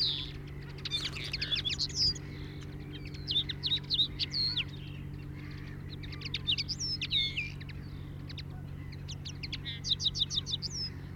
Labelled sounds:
Common Linnet (Linaria cannabina)